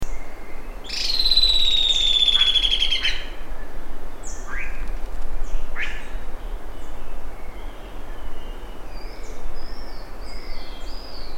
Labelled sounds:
Rufous-breasted Leaftosser (Sclerurus scansor)
- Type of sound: call, song
- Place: Green Trail, Reserva Ecológica de Guapiaçu, RJ, Brazil
- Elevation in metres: 170
- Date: 2014-09-14 05:40
- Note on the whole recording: Continuation of XC243708. Sharp, downslurred songs and chattery scold calls from just off the main Green trail